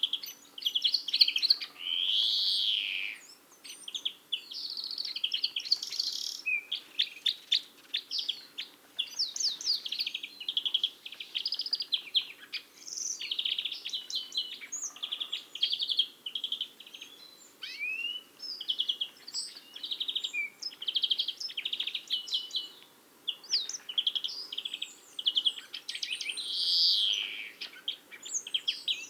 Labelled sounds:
European Greenfinch (Chloris chloris)
- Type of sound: song